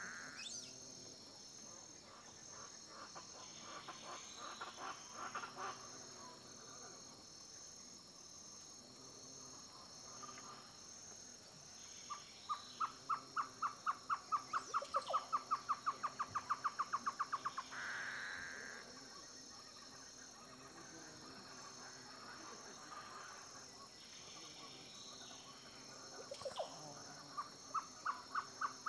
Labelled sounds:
Great Antshrike (Taraba major)
- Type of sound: song